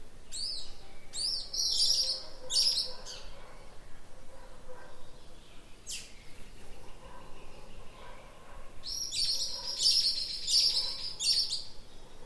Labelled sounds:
Social Flycatcher (Myiozetetes similis)
- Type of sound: duet, song
- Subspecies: pallidiventris
- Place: Caxambu, Minas Gerais, Brazil
- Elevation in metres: 900
- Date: 2018-05-06 07:00